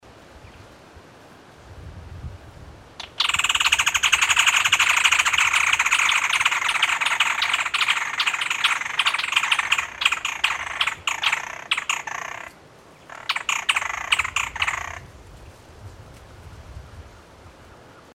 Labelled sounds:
Plain Softtail (Thripophaga fusciceps)
- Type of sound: song
- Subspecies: fusciceps
- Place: La Habana, El Cutal, Beni dept., Bolivia
- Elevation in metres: 150
- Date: 2009-09-11 09:30
- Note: Response to playback from five birds about 2.5m up in very dense vine tangles in evergreen gallery forest